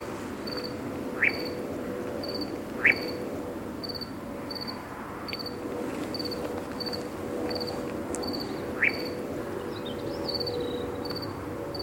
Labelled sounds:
European Nightjar (Caprimulgus europaeus)
- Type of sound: call
- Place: Berlin, Berlin, Germany
- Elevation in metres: 60
- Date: 2013-05-25 19:30